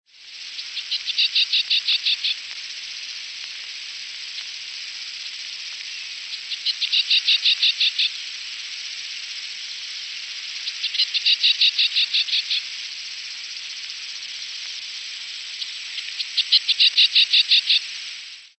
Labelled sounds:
Lesser Grass Finch (Emberizoides ypiranganus)
- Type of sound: song
- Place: Rincon de Santa Maria, Corrientes, Argentina
- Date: 2003-01-11